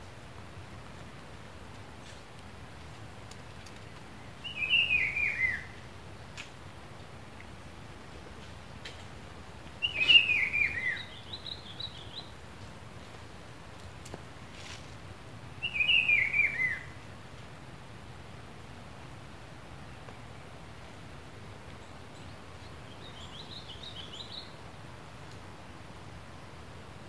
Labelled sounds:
Black-billed Peppershrike (Cyclarhis nigrirostris)
- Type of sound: song
- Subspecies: nigrirostris
- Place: Reserva La Romera, Sabaneta, Antioquia, Colombia
- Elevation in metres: 1900
- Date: 2018-06-01 10:30